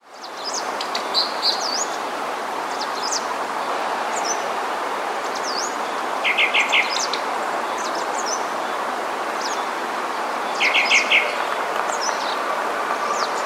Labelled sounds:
Abyssinian Thrush (Turdus abyssinicus)
- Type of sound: call, song
- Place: Ghion Hotel, Addis Ababa, Ethiopia
- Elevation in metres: 2400
- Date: 2018-11-27 05:55
- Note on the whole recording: Dawn chorus